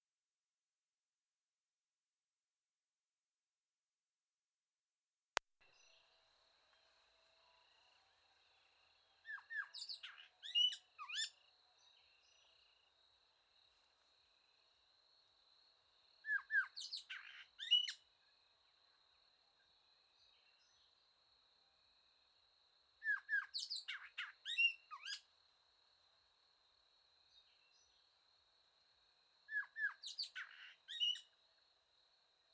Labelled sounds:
Blue Mockingbird (Melanotis caerulescens)
- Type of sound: song